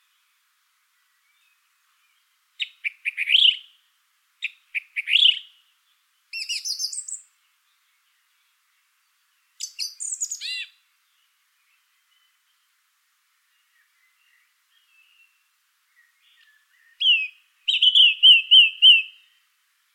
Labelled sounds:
Song Thrush (Turdus philomelos)
- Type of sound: song